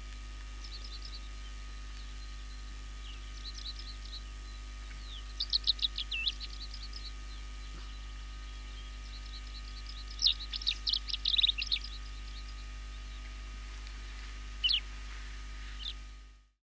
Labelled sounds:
Red-capped Lark (Calandrella cinerea)